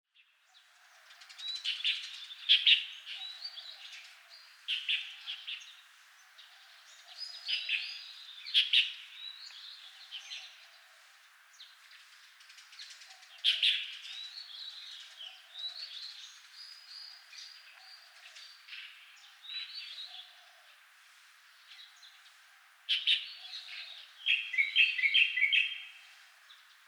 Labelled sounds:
Light-vented Bulbul (Pycnonotus sinensis)
- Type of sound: call, song
- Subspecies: sinensis
- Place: Tianlin Community, Shanghai, China
- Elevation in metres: 10
- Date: 2022-03-23 06:30